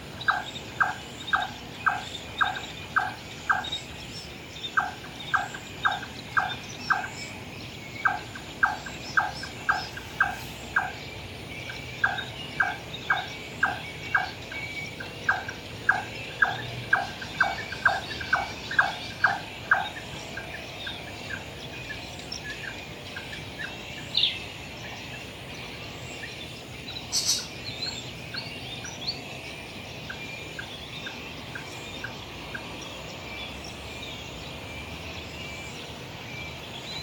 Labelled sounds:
Large-tailed Nightjar (Caprimulgus macrurus)